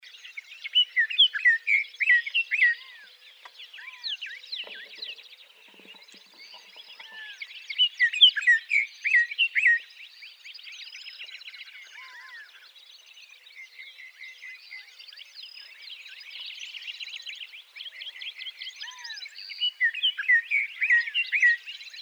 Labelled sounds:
Scott's Oriole (Icterus parisorum)
- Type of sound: dawn song
- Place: State Line Road, Hidalgo County, New Mexico, United States
- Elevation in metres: 1200
- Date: 2015-06-07 04:49
- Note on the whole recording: 1st recording of this bird on this date (and perhaps an individual recorded on other dates)